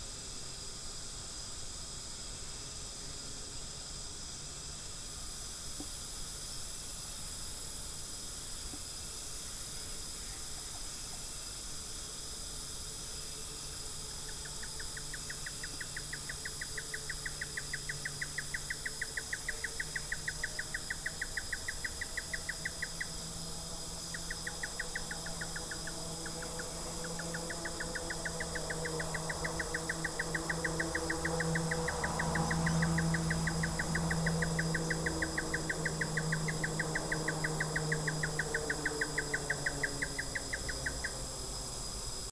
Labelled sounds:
Bornean Barbet (Psilopogon eximius)
- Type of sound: song